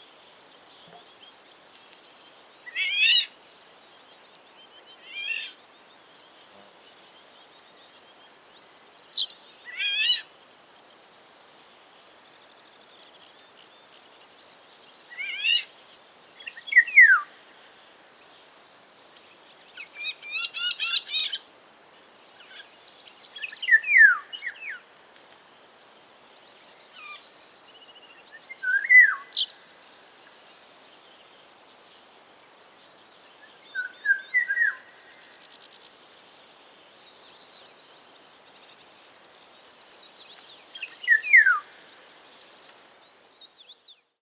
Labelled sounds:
Eurasian Golden Oriole (Oriolus oriolus)